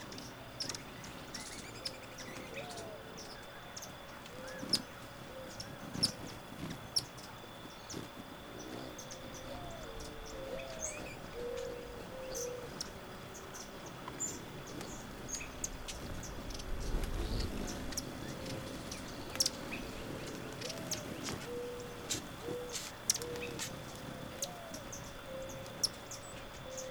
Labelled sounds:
Rivoli's Hummingbird (Eugenes fulgens)
- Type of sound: call